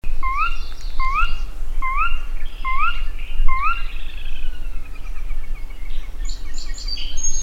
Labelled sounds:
Sora (Porzana carolina)
- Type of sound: km south of Fishing Lake, SK call
- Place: Canada
- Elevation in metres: 3
- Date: 2013-06-04 20:00